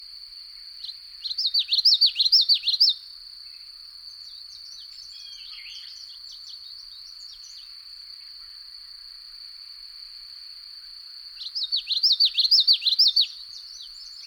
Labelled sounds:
Common Yellowthroat (Geothlypis trichas)
- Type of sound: song
- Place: Sewanee, Franklin County, Tennessee, United States
- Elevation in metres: 580
- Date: 2007-06-04 06:44